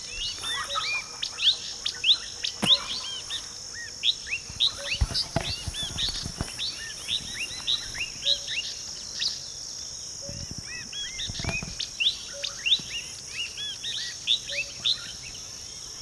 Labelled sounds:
Red-faced Cisticola (Cisticola erythrops)
- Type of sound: song
- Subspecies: sylvia
- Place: Bigodi Swamp, southeast of Kibale NP, Bunyoro, Uganda
- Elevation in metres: 1200
- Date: 2023-07-03 10:30